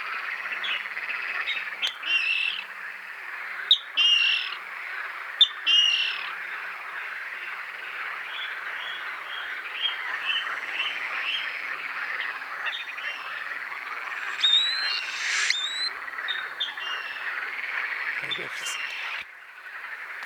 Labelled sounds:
Water Rail (Rallus aquaticus)
- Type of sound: call